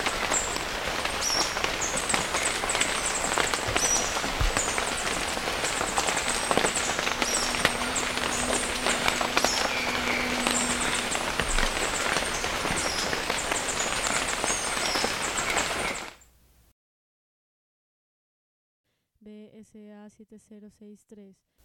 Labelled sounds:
Rufous-breasted Flycatcher (Leptopogon rufipectus)